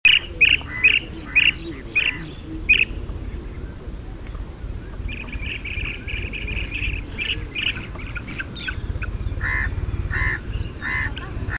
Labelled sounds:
Blue-tailed Bee-eater (Merops philippinus)
- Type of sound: call
- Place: indroda natrure park gujarat, India
- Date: 2012-05-31